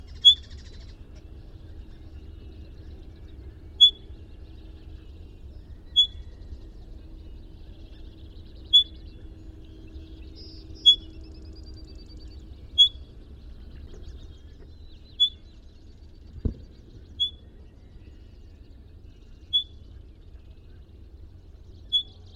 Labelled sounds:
Red-winged Blackbird (Agelaius phoeniceus)
- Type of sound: call
- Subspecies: gubernator
- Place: Ciénegas del Lerma, México, Mexico
- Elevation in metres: 2600
- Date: 2015-06-21 08:30